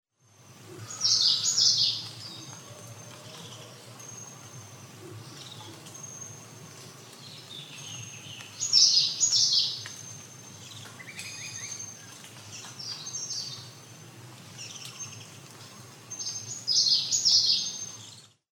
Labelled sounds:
Lesser Greenlet (Pachysylvia decurtata)
- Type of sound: song
- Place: Biotopo Cerro Cahui, Guatemala
- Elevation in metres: 260
- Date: 2008-09-23